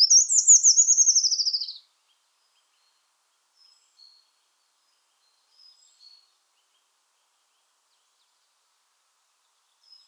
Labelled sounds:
Eurasian Treecreeper (Certhia familiaris)